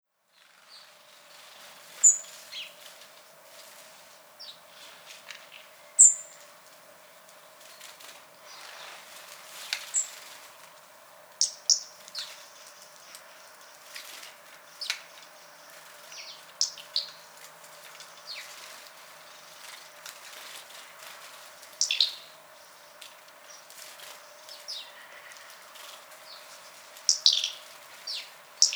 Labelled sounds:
European Robin (Erithacus rubecula)
- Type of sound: call
- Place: Walheim, Baden-Württemberg, Germany
- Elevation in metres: 180
- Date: 2014-11-23